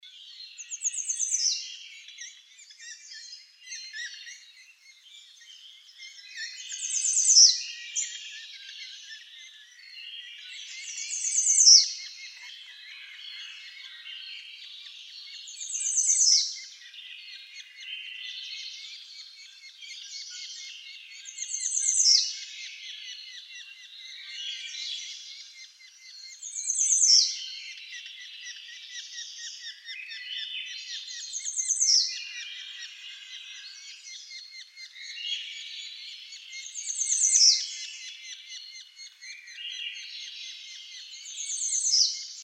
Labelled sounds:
American Redstart (Setophaga ruticilla)
- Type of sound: song
- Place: Tyhee Lake Provincial Park, near Telkwa, British Columbia, Canada
- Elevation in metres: 500
- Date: 2014-06-22 06:19
- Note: one-year-old male American Redstart